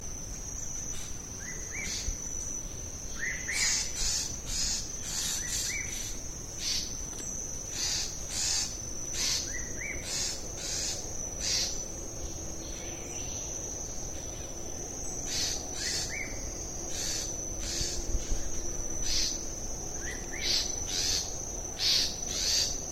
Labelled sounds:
Flores Monarch (Symposiachrus sacerdotum)
- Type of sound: alarm call, call
- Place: Flores, East of Labuanbajo, Indonesia
- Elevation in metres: 360
- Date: 2015-10-12 10:00